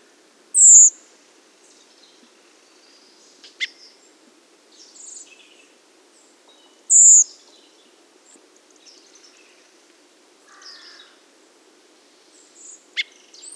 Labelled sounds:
Redwing (Turdus iliacus)